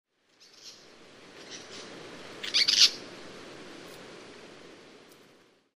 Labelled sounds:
Rarotonga Monarch (Pomarea dimidiata)
- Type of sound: call
- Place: Tengatangi, Atiu, Cook Islands, New Zealand
- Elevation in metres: 20
- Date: 2012-07-30 14:31